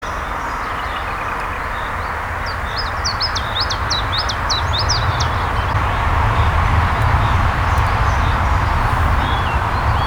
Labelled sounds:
Common Chiffchaff (Phylloscopus collybita)
- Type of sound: song
- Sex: male
- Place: Beloretskiy rayon, Respublika Bashkortostan, Russian Federation
- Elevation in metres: 440
- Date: 2016-05-07 06:30